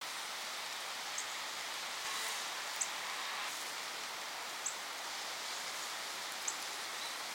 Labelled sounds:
Little Bunting (Emberiza pusilla)
- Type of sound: call, flight call
- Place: Hel, pucki, pomorskie, Poland
- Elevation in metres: 0
- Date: 2018-11-19 13:30